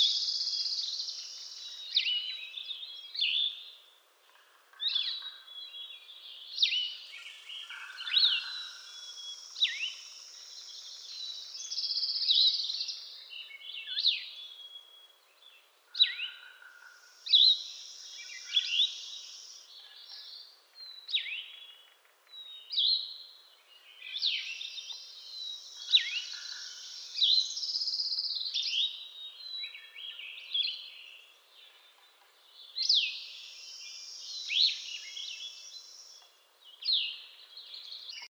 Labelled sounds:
Cassin's Vireo (Vireo cassinii)